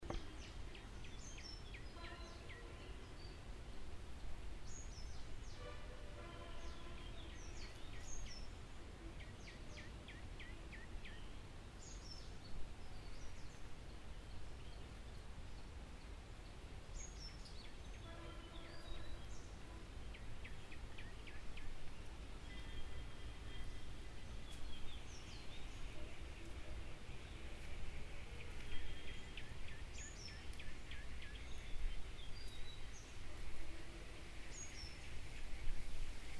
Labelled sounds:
Painted Spurfowl (Galloperdix lunulata)
- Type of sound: call
- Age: juvenile
- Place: Balaji Enclave (near Tirupati), Chittoor, Andhra Pradesh, India
- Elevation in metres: 180
- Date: 2017-08-19 07:00
- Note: there family of spurfowl foraging around rocky patch 1 immature bird left behind start calling